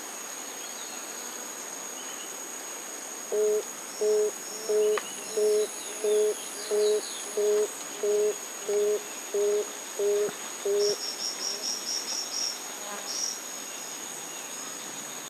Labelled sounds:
Five-colored Barbet (Capito quinticolor)
- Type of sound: song